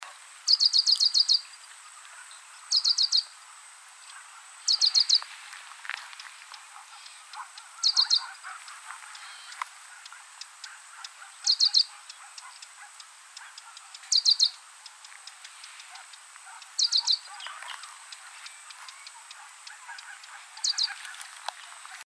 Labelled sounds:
Ashy Prinia (Prinia socialis)
- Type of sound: song
- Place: Tiswadi (near Chorao), North Goa, Goa, India
- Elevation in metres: 0
- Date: 2017-12-12 10:30